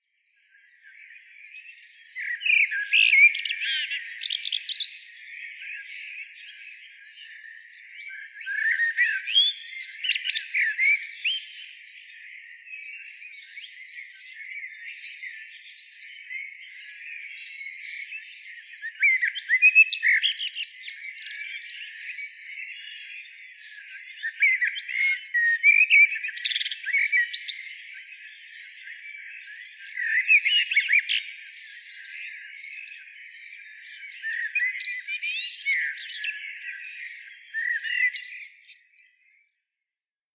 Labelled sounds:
Common Blackbird (Turdus merula)
- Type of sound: song
- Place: Essen-Werden, Ruhrgebiet, Nordrhein-Westfalen, Germany
- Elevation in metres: 90
- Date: 2017-06-15 04:28